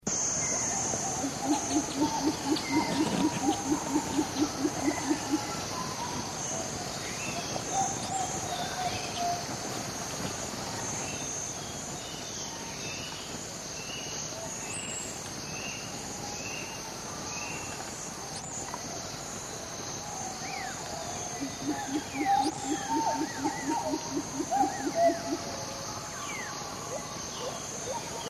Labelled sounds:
Biak Coucal (Centropus chalybeus)
- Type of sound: song
- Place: Biak Island, Papua, Indonesia